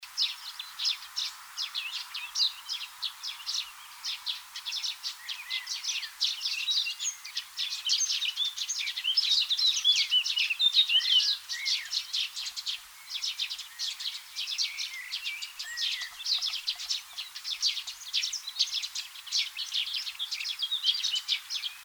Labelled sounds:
Eurasian Tree Sparrow (Passer montanus)
- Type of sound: call
- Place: Mammendorf, Oberbayern, Bayern, Germany
- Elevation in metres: 550
- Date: 2017-05-06 17:30
- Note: Flock around my feeder Editing: High-pass filter, cutoff frequency 1kHz, some amplification. Equipment: Olympus WS-822 digital recorder with Audio-technica ATR 6550 shotgun